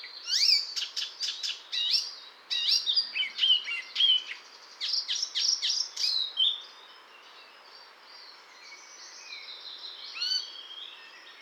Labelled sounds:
Icterine Warbler (Hippolais icterina)
- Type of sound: song